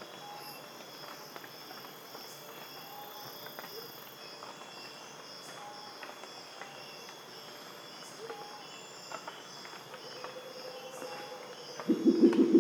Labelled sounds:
Spectacled Owl (Pulsatrix perspicillata)
- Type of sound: song